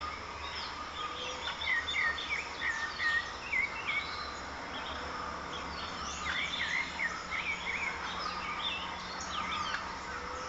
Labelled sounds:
Pale-breasted Thrush (Turdus leucomelas)
- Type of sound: song
- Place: Bolívar, Barinas, Venezuela
- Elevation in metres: 800
- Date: 2011-03-02 08:30